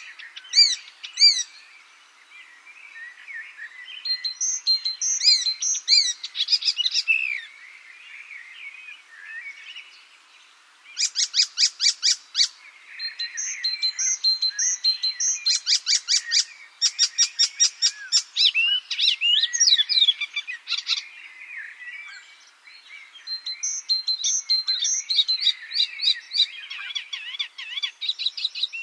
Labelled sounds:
Icterine Warbler (Hippolais icterina)
- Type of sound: song